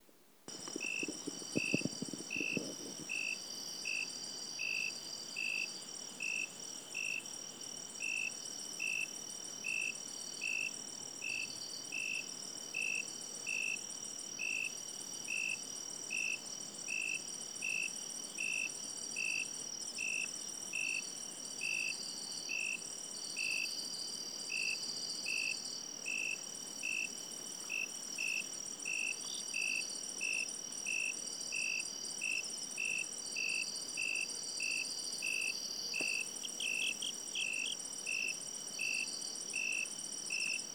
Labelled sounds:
Oecanthus indicus
- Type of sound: calling song
- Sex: male
- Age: adult
- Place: Lampang, Doi Khun Tan, Thailand
- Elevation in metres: 900
- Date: 1993-09-16
- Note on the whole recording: Filename: 0698.wav; light: dark; tape: Sony UX-S; tape no.: SO6/93:159-182; filter: microphone filter below 100 Hz